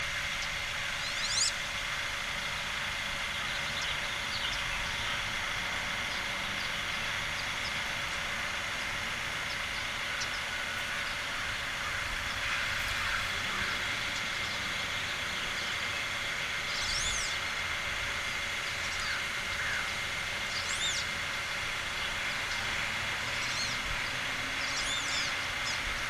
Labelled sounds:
Wood Duck (Aix sponsa)
- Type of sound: call
- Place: San Diego area, CA, United States
- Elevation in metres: 0
- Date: 2007-02-22 07:50
- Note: ID certainty 100%. (Archiv. tape 501 side A track 175 seq. A)